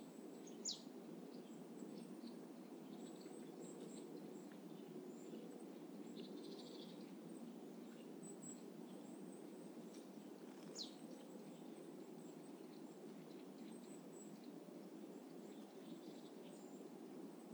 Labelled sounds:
Marsh Tit (Poecile palustris)
- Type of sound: call